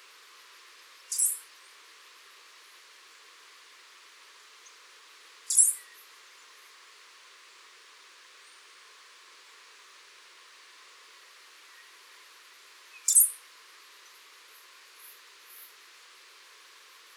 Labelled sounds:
Swallow Tanager (Tersina viridis)
- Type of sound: call
- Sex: male
- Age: adult
- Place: Río Cedruni, Cotapata NP, La Paz, Bolivia
- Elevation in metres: 2200
- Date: 2023-12-20 10:51